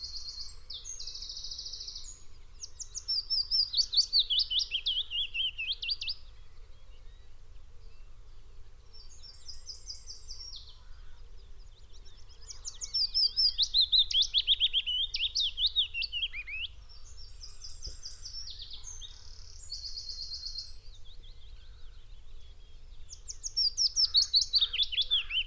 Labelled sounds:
Willow Warbler (Phylloscopus trochilus)
- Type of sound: song